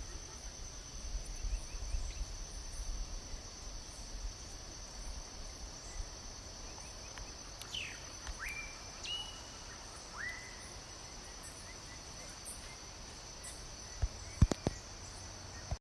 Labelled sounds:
Melodious Blackbird (Dives dives)
- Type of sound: song